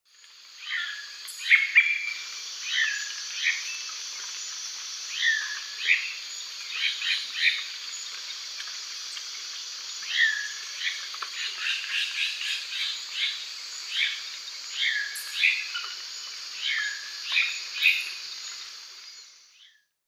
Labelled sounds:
Lawrence's Thrush (Turdus lawrencii)
- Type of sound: call
- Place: Sucumbíos: 'Sacha Lodge', n bank Río Napo, Ecuador
- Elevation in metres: 220